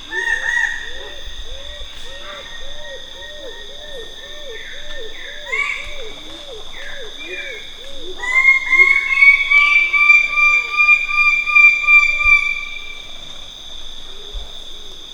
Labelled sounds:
Lesser Bird-of-paradise (Paradisaea minor)
- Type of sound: call